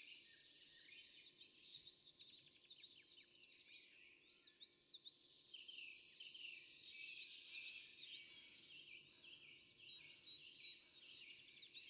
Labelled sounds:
Eurasian Treecreeper (Certhia familiaris)